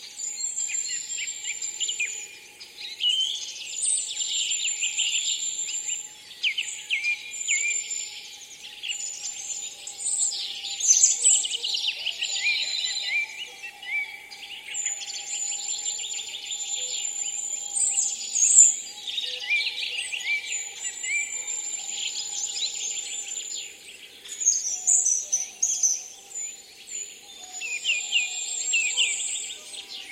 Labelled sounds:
Common Firecrest (Regulus ignicapilla)
- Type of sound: call, song
- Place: Väsby hage, Ekerö, Stockholms län, Sweden
- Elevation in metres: 10
- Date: 2016-05-07 09:00
- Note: Selection from same original recording as XC338715